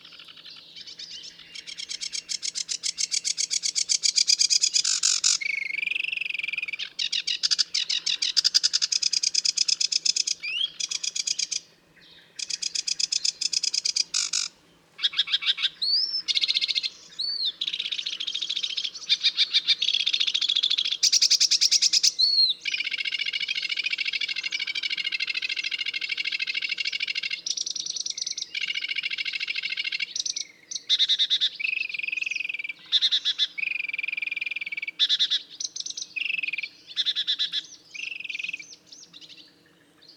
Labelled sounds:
Sedge Warbler (Acrocephalus schoenobaenus)
- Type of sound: song
- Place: Kurmenes pagasts, Latvia
- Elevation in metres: 50
- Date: 2006-05-04 20:52